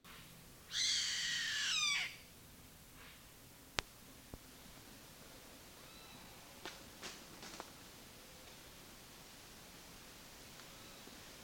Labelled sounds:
Yellow-headed Caracara (Milvago chimachima)